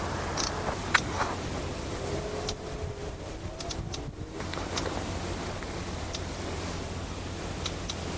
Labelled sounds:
Sedge Warbler (Acrocephalus schoenobaenus)
- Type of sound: call
- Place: Ostvorpommern (near Ückeritz), Mecklenburg-Vorpommern, Germany
- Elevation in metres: 0
- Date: 2012-08-19 14:13
- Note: same bird as XC 135007 and XC 135012. ID not 100% confirmed. Bird seen once briefly in poor light